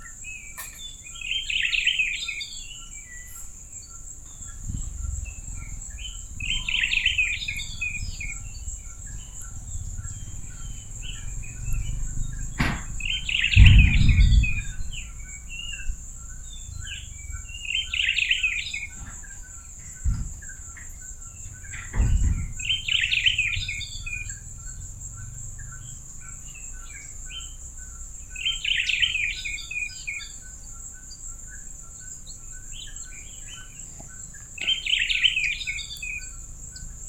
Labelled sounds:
Sombre Greenbul (Andropadus importunus)
- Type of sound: song